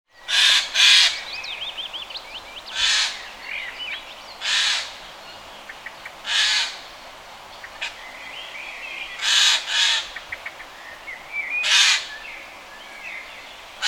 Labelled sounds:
Eurasian Jay (Garrulus glandarius)
- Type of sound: call
- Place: Hanikka, Espoo, Uusimaa, Finland
- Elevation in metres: 0
- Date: 2014-05-31 18:00